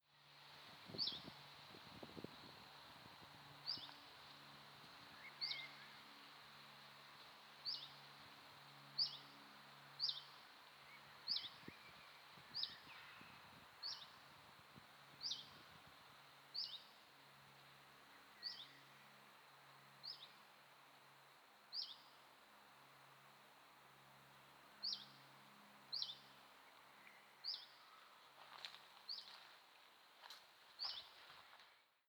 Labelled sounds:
Common Chiffchaff (Phylloscopus collybita)
- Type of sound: call
- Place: Hesse (near Frankfurt am Main), Darmstadt, Hessen, Germany
- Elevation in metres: 120
- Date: 2017-04-28 17:30
- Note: Disyllabic "sweeoo"-call